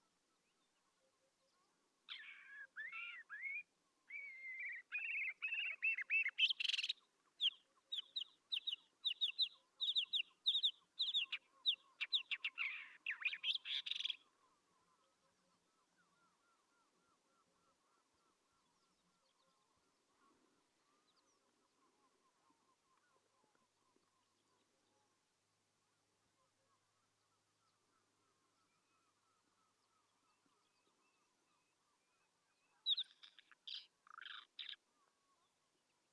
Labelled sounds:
Isabelline Wheatear (Oenanthe isabellina)
- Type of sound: song